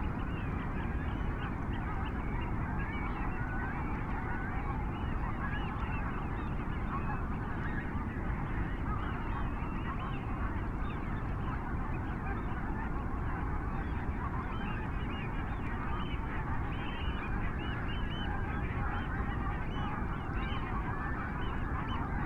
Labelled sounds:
Pink-footed Goose (Anser brachyrhynchus)